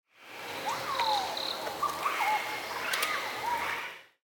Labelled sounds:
Yellow-footed Green Pigeon (Treron phoenicopterus)
- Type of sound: call
- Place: Bardia National Park, Bheri, Mid-Western Region, Nepal
- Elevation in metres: 160
- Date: 2012-12-13 13:30